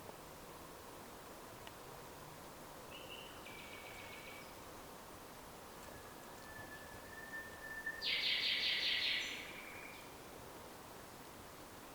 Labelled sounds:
Common Nightingale (Luscinia megarhynchos)
- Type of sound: song